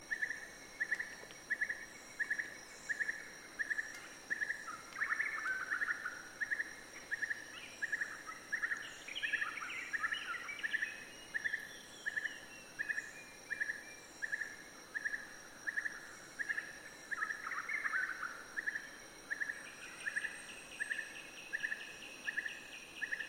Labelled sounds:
Speckled Tinkerbird (Pogoniulus scolopaceus)
- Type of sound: song
- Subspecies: flavisquamatus
- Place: Nyonié, Estuaire, Gabon
- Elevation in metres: 50
- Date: 2019-08-31 10:00